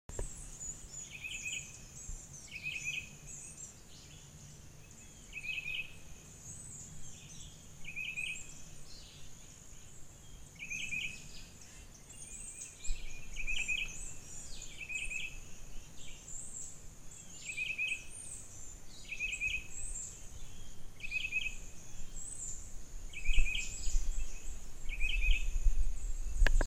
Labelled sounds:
Tufted Titmouse (Baeolophus bicolor)
- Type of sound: call, song
- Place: Joe Kurz WMA (Lodge and vicinity), Georgia, United States
- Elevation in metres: 220
- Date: 2017-05-27 11:00